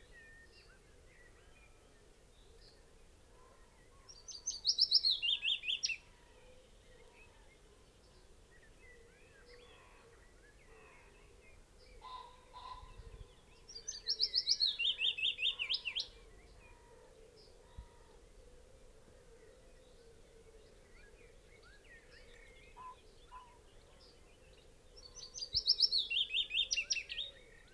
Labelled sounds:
Willow Warbler (Phylloscopus trochilus)
- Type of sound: song